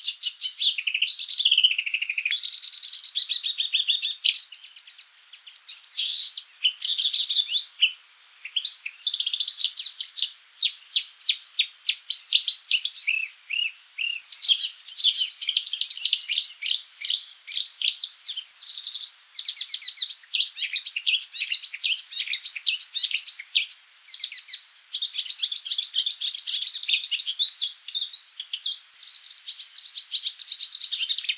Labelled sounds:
Marsh Warbler (Acrocephalus palustris)
- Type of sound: song